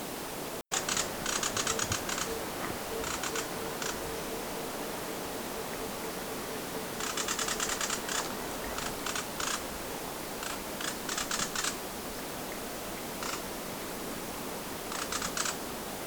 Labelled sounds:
Rubeho Akalat (Sheppardia aurantiithorax)
- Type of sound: call
- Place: Dibililo camp, Mafwemiro forest, Mpwapwa, Dodoma Region, Tanzania
- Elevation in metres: 1972
- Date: 2019-06-10 15:45